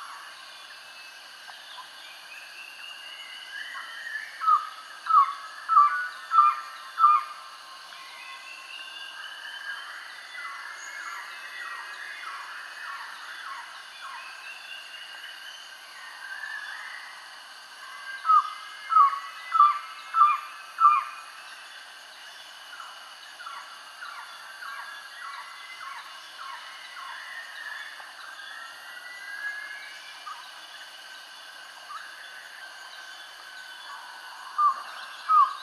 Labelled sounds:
Red-naped Trogon (Harpactes kasumba)
- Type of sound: song